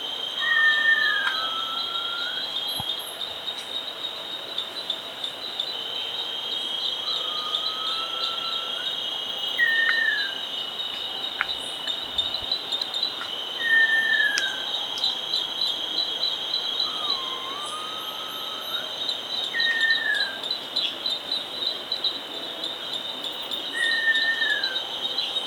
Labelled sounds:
Javan Frogmouth (Batrachostomus javensis)
- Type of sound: song